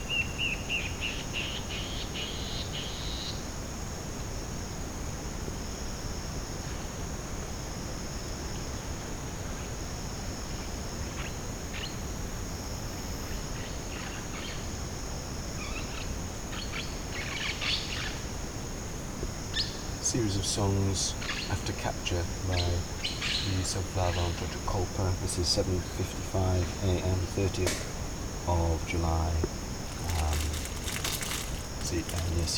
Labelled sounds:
Yellow-breasted Warbling Antbird (Hypocnemis subflava)
- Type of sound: song